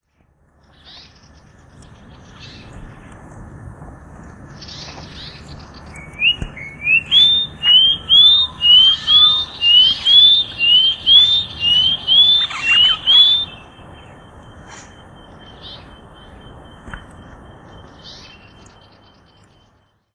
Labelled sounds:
Painted Honeyeater (Grantiella picta)
- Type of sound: song
- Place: Stony Creek Nature Reserve, Australian Capital Territory, Australia
- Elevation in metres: 460
- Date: 2013-11-14 18:30